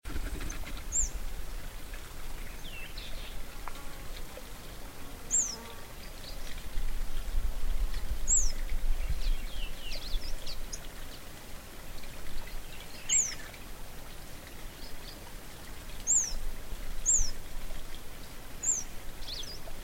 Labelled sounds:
Swee Waxbill (Coccopygia melanotis)
- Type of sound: call
- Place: Graaff-Reinet, Western District, Eastern Cape, South Africa
- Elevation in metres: 950
- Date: 2016-02-20 10:30